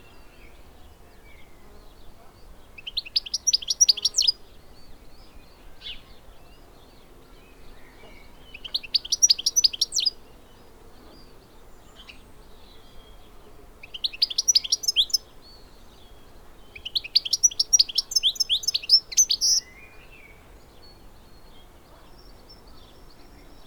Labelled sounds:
European Goldfinch (Carduelis carduelis)
- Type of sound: song
- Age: adult
- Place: Arrondissement de Fontenay-le-Comte (near Benet), Vendée, Pays de la Loire, France
- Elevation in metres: 20
- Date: 2022-06-11 15:30